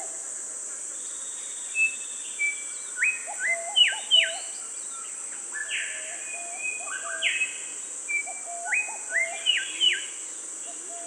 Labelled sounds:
Grey Whistler (Pachycephala simplex)
- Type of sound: song